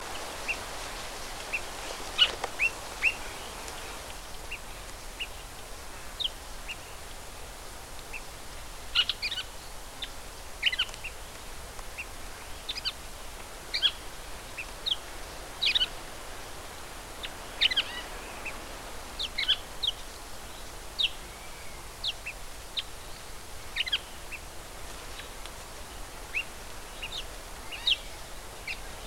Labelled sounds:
Grey Silky-flycatcher (Ptiliogonys cinereus)
- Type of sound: call
- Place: Volcán del Fuego, Jalisco 1200 -, Mexico
- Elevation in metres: 2800
- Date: 2002-03-25 18:00